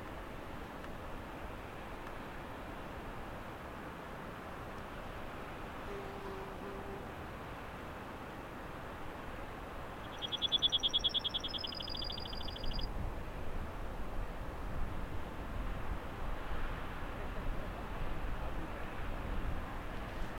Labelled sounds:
Brewer's Sparrow (Spizella breweri)
- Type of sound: song